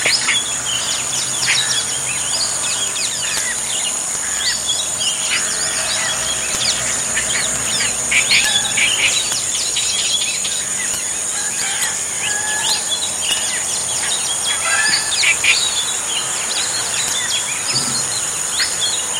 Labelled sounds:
Clamorous Reed Warbler (Acrocephalus stentoreus)
- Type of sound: song
- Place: Tissamaharama, Hambantota, Southern Province, Sri Lanka
- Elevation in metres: 20
- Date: 2016-03-28 08:30